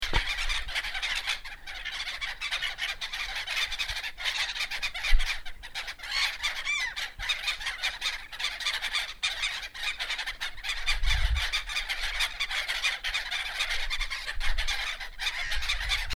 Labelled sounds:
Black-headed Gull (Chroicocephalus ridibundus)
- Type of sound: alarm call, flight call
- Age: adult
- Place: Vestavirdin (near Lunnister), Shetland Islands, Scotland, United Kingdom
- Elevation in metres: 60
- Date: 2022-06-21 15:00
- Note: Calls from adults in flight over breeding colony